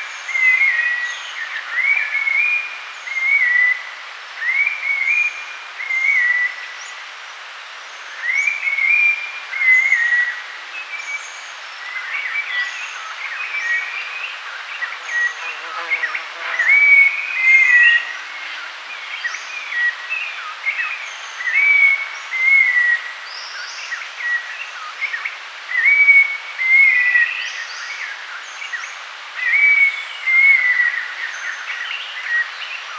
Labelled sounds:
Falcated Wren-Babbler (Ptilocichla falcata)
- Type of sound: song